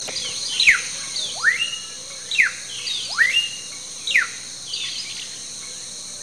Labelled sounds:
Melodious Blackbird (Dives dives)
- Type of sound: song
- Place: Hotel Talinul grounds, San Luis Potosí, Mexico
- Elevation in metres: 100
- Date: 2000-06-08 07:00
- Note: ID certainty 100%. (Archiv. tape 105 side A track 18 seq. A)